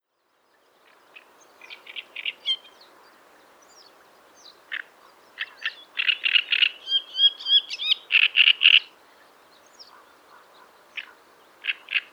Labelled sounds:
Great Reed Warbler (Acrocephalus arundinaceus)
- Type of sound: song
- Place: Aardlapalu, Kastre Rural Municipality, Tartu maakond, Estonia
- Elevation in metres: 30
- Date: 2021-05-06 07:00